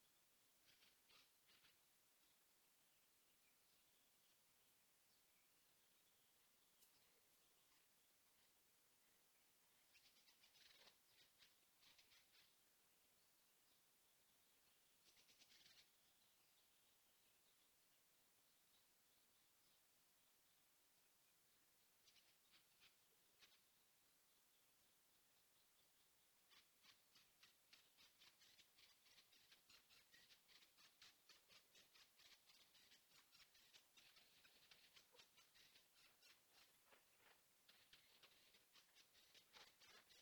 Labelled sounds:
Eurasian Reed Warbler (Acrocephalus scirpaceus)
- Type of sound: song